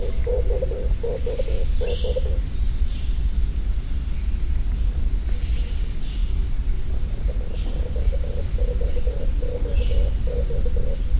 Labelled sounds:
Red Collared Dove (Streptopelia tranquebarica)
- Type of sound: song
- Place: Hunan province Yueyang Dong Ting Lake, China
- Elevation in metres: 30
- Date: 2010-06-11